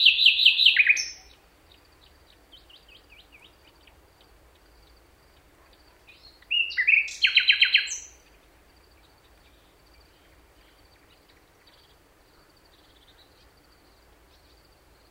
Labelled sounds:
Common Nightingale (Luscinia megarhynchos)
- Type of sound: song